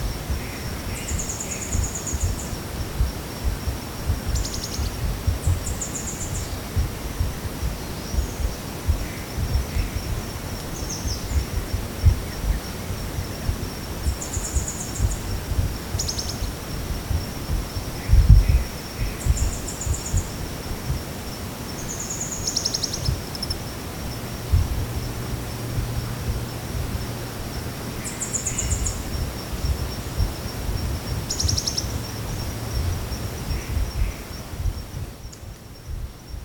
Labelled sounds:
Guira Tanager (Hemithraupis guira)
- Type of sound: song